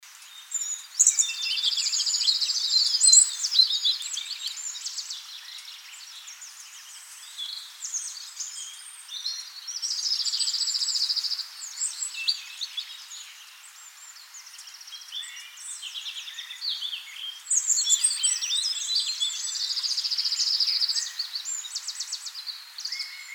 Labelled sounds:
Cirl Bunting (Emberiza cirlus)
- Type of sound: song
- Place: Campiña (near Andújar), Jaén, Andalucía, Spain
- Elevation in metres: 260
- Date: 2014-02-16 09:30
- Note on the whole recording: Singing from pine tree